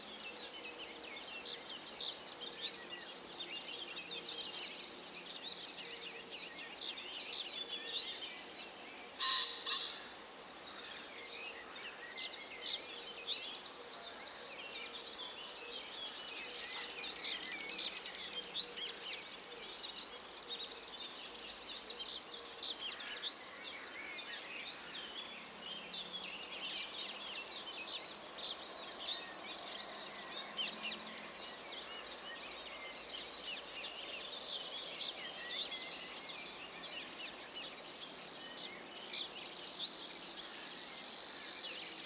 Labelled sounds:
Savi's Warbler (Locustella luscinioides)